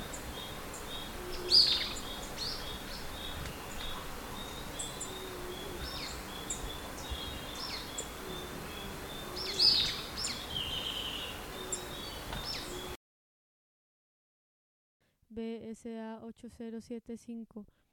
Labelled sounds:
Golden-crowned Flycatcher (Myiodynastes chrysocephalus)